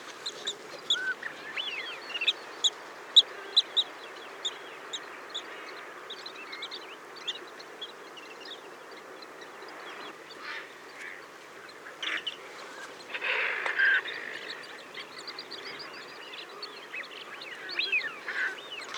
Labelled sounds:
Little Stint (Calidris minuta)
- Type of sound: flight call
- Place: Zavkhan, Uvs, Mongolia
- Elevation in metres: 1100
- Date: 2022-09-05 18:30